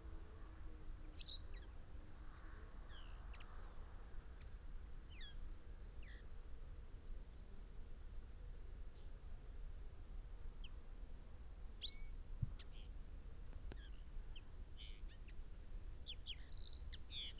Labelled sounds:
Western Yellow Wagtail (Motacilla flava)
- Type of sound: call